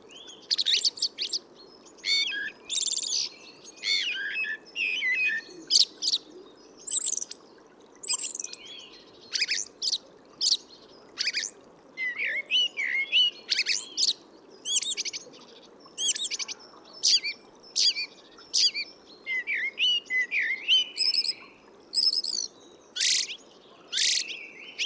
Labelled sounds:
Common Blackbird (Turdus merula)